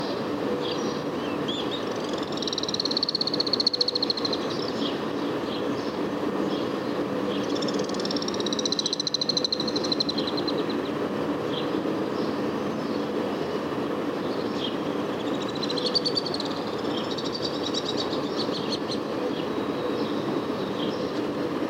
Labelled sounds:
Alpine Swift (Tachymarptis melba)
- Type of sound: flight call
- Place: Plaça Vila VNG - Catalunya, Spain
- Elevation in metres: 20
- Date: 2021-07-15 06:43